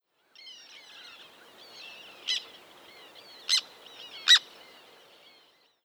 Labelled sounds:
Black Tern (Chlidonias niger)
- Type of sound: call, flight call
- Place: Aardlapalu, Kastre Rural Municipality, Tartu maakond, Estonia
- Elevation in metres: 30
- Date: 2021-07-11 06:00
- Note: Krek calls. HPF